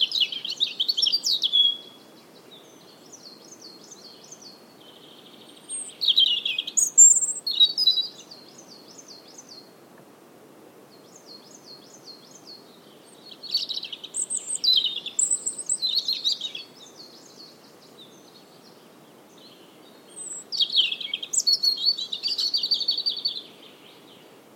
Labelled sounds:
European Robin (Erithacus rubecula)
- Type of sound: song